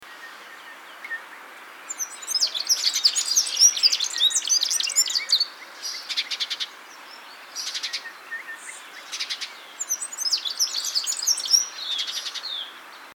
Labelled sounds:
Cape Canary (Serinus canicollis)
- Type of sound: song
- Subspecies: thompsonae
- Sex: male
- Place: Cape Saint Francis Resort area, Western District, Eastern Cape, South Africa
- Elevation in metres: 10
- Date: 2019-11-15 05:40